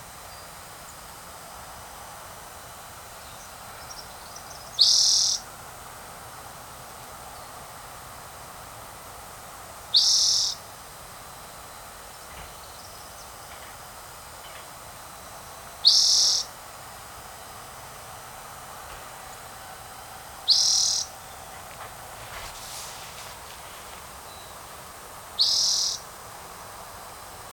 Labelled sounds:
Spotted Towhee (Pipilo maculatus)
- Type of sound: Song